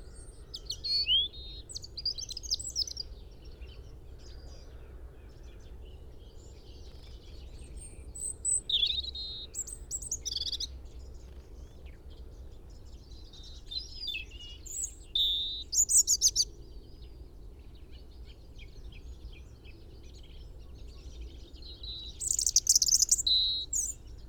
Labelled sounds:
European Robin (Erithacus rubecula)
- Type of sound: song